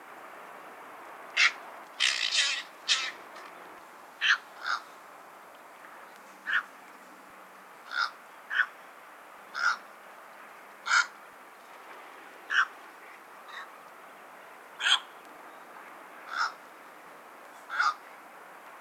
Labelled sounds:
Western Cattle Egret (Bubulcus ibis)
- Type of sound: call
- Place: Alt Empordà (near Castelló d'Empúries), Girona, Catalunya, Spain
- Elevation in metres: 0
- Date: 2019-08-20 06:19
- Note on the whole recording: 156 Cattle Egrets roosting here that day